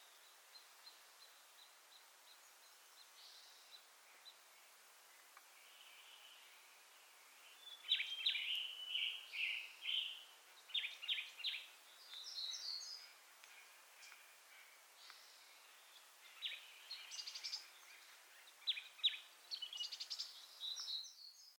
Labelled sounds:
Oak Titmouse (Baeolophus inornatus)
- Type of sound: song